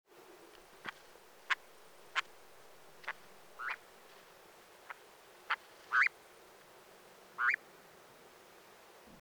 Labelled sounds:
European Nightjar (Caprimulgus europaeus)
- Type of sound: alarm call, call
- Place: Mohemmet, Skallhult, Brevik Västergötland, Sweden
- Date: 2010-07-20 23:47
- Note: Alarm call from female and call from male